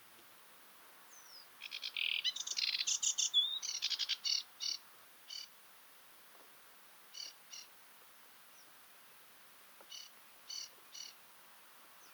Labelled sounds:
Sedge Warbler (Acrocephalus schoenobaenus)
- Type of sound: song